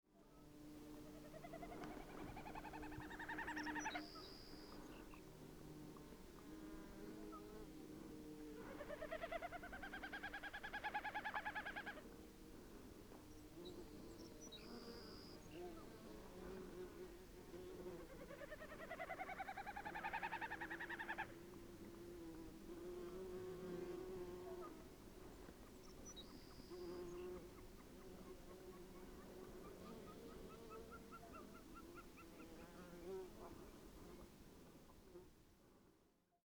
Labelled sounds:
Wilson's Snipe (Gallinago delicata)
- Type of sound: song
- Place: Coffee Dome, Kougarok Road, Nome Census Area, Alaska, United States
- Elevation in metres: 180
- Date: 2017-06-06 06:11